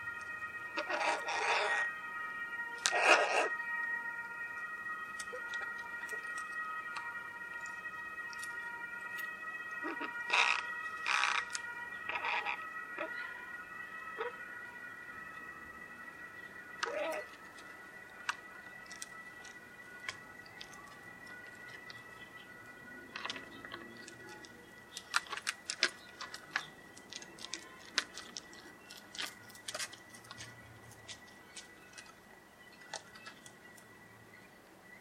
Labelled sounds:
Hooded Crow (Corvus cornix)
- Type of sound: subsong
- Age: juvenile
- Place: Berlin-Kreuzberg, Germany
- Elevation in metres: 40
- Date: 2022-06-23 11:00
- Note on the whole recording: A juvenile, fledged Hooded crow (ca. seven to eight weeks old) explores the feeding ground and looks for food. While doing so it babbles along. Urban enviroment with basswood, maple, and plane trees and various bushes nearby. Roof area with gravel. Clear sky, light sw wind, ca. 24°C. Recorded with a small, hidden recorder set to continuous recording with ALC. Moderate NR, amplification and HPF applied